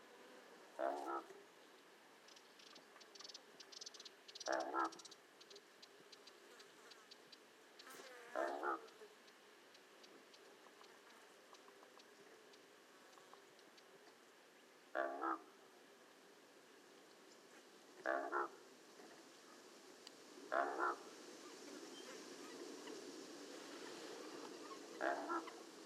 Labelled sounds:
Northern Raven (Corvus corax)
- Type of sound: call